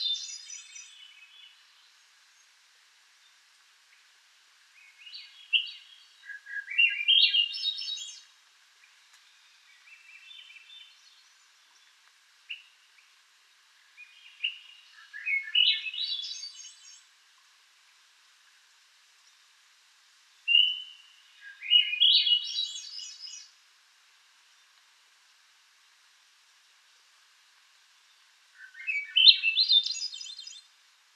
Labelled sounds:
Swainson's Thrush (Catharus ustulatus)